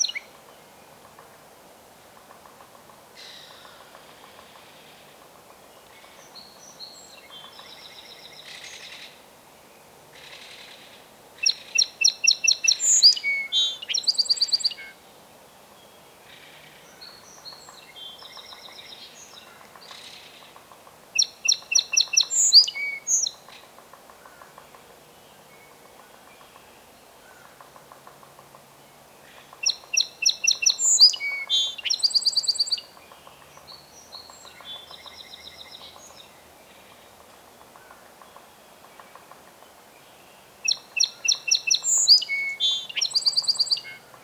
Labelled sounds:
Song Sparrow (Melospiza melodia)
- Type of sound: song